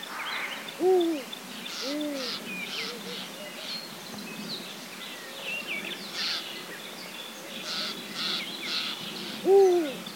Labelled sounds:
Spotted Eagle-Owl (Bubo africanus)
- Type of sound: call
- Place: Ventersdorp, Southern DC, North West, South Africa
- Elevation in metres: 1500
- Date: 2018-03-20 05:30
- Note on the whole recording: Two birds, male and female, calling to each other